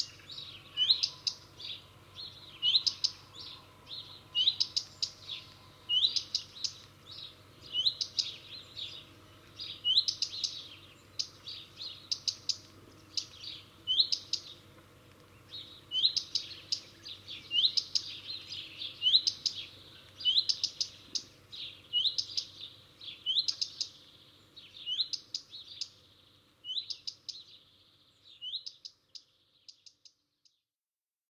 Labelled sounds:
Common Redstart (Phoenicurus phoenicurus)
- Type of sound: alarm call